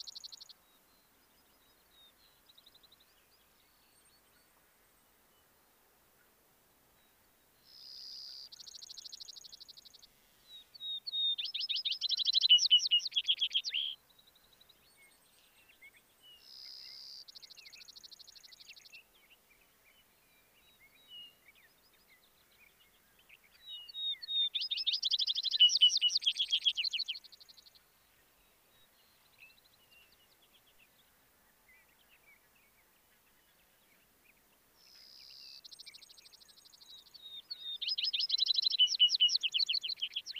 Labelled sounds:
Vesper Sparrow (Pooecetes gramineus)
- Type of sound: song